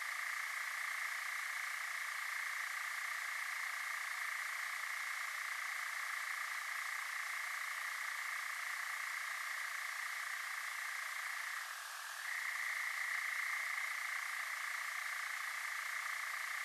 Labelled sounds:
European Nightjar (Caprimulgus europaeus)
- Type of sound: song